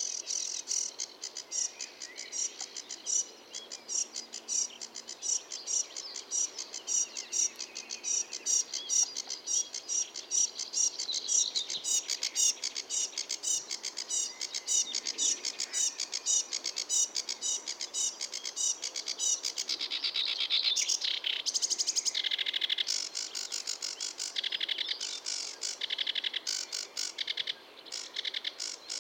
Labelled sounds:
Sedge Warbler (Acrocephalus schoenobaenus)
- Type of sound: song